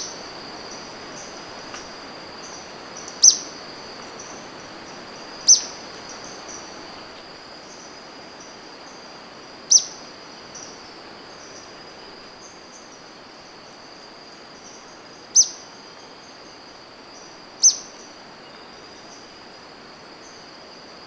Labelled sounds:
Ornate Flycatcher (Myiotriccus ornatus)
- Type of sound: song